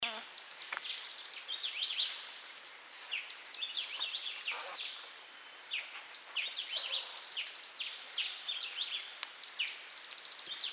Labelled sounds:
Iquitos Gnatcatcher (Polioptila clementsi)
- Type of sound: song
- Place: Allpahuayo-Mishana Reserve, Loreto, Peru
- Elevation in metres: 130
- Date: 2013-12-24 12:00
- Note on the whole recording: Response to playback from a bird perched >20m in emergent trees in tall varillal forest with mixed species canopy flock. Very small bird with obvious white outer rectrices, grayish throat noted (from below); lightly built, smaller than nearly any other bird in flock. Only sang intermittently as it accompanied flock